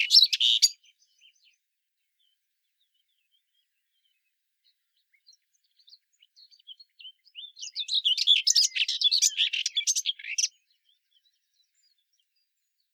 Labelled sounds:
Common Whitethroat (Curruca communis)
- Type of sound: song